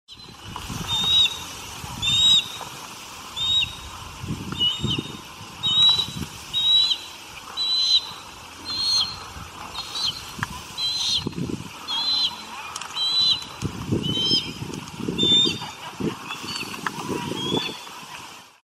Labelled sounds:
Harris's Hawk (Parabuteo unicinctus)
- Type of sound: call
- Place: Parque Natural Quebrada de Macul (near Penalolen), Santiago, Región Metropolitana, Chile
- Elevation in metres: 900
- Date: 2019-08-19 13:00